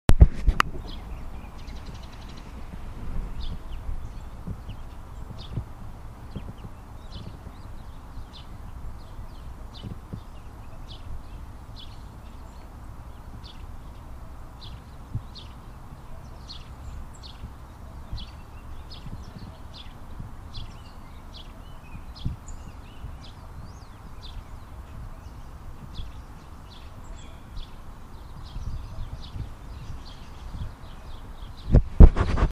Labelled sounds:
Eurasian Tree Sparrow (Passer montanus)
- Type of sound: call
- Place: parque del alamillo, sevilla, andalucía, Spain
- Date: 2014-11-10